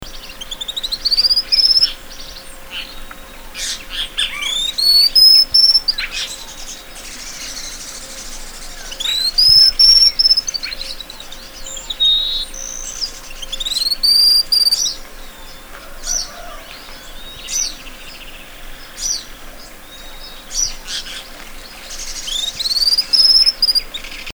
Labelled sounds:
White-naped Xenopsaris (Xenopsaris albinucha)
- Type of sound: canto
- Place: Sítio Pau Preto, Potengi-CE, Ceará, Brazil
- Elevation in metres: 560
- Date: 2016-02-05 11:25
- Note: habitat:Mata Seca; recorder:Sony PCM-M10; microphone:Sennheiser ME-066; volume setting:6.; weather:Ensolarado